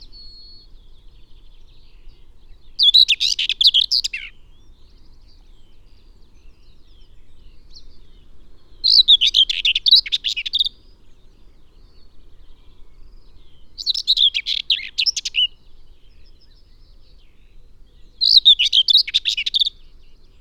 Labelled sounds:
Common Whitethroat (Curruca communis)
- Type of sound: song
- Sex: male
- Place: Ryedale (near West Lutton), North Yorkshire, England, United Kingdom
- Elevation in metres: 100
- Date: 2013-06-13 07:19